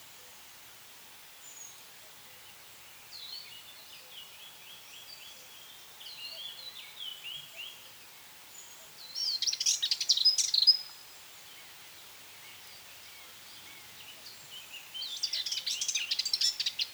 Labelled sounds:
Subalpine Warbler (Sylvia cantillans)
- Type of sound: song